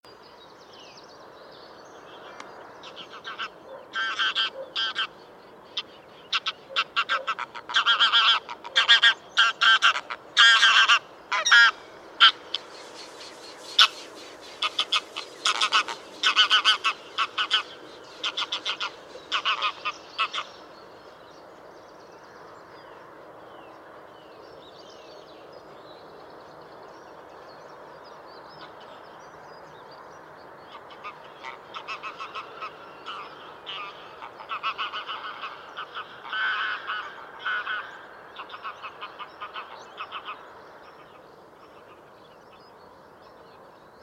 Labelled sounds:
Greylag Goose (Anser anser)
- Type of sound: flight call
- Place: Tessenderlo, Limburg, Vlaanderen, Belgium
- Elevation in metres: 20
- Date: 2021-03-25 09:20